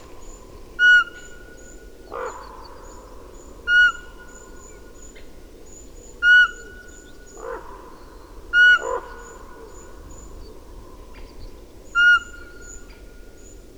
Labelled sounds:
Eurasian Pygmy Owl (Glaucidium passerinum)
- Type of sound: song
- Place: Rörsby, Uppsala, Uppsala län, Sweden
- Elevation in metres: 30
- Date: 2022-03-06 06:15